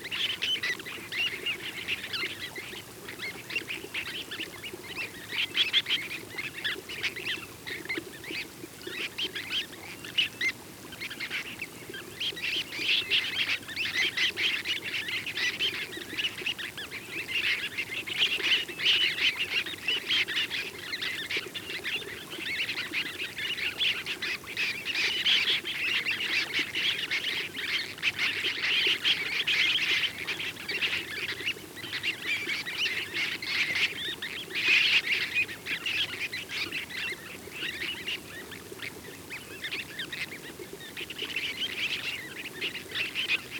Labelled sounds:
Dunlin (Calidris alpina)
- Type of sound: call